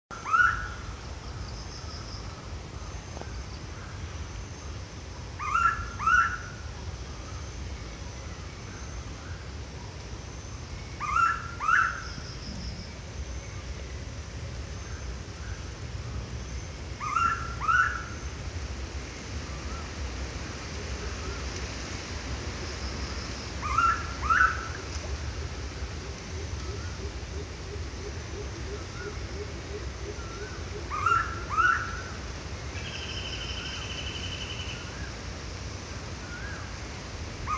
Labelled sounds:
Mangrove Pitta (Pitta megarhyncha)
- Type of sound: call
- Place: Bhitorkanika np, India
- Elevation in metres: -3080
- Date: 2017-04-29 17:30